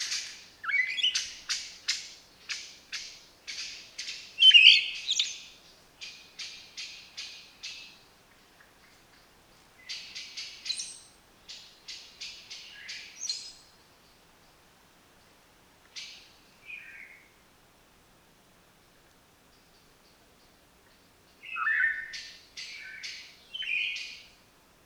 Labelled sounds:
Amami Thrush (Zoothera major)
- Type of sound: song